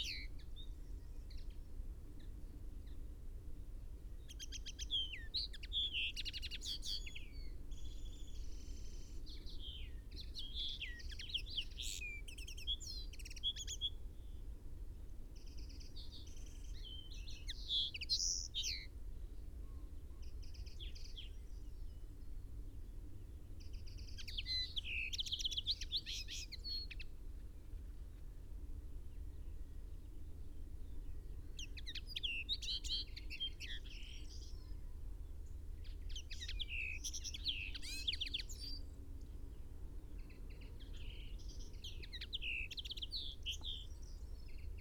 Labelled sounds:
Common Linnet (Linaria cannabina)